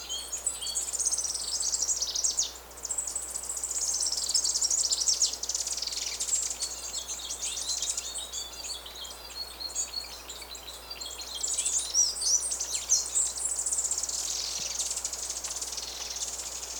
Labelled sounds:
Citrine Warbler (Myiothlypis luteoviridis)
- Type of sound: song